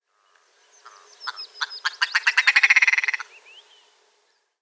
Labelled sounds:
Willow Ptarmigan (Lagopus lagopus)
- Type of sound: song
- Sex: male
- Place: Herøy, Nordland, Norway
- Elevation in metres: 0
- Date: 2015-05-20 08:30